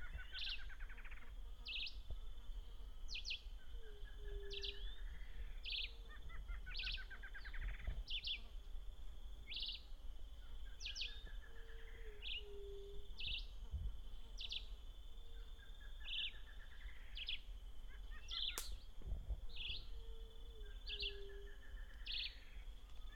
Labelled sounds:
Chivi Vireo (Vireo chivi)
- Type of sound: song